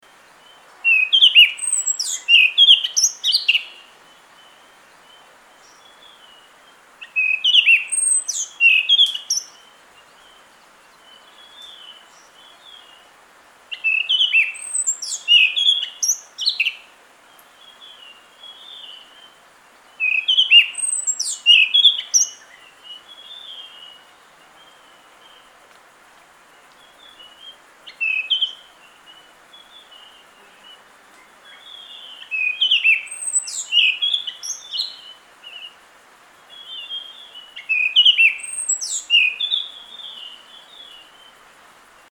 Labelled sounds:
Orange Ground Thrush (Geokichla gurneyi)
- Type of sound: song
- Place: Madzeka Hut, Mt. Mulanje, Southern Region, Malawi
- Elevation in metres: 1800
- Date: 2023-10-01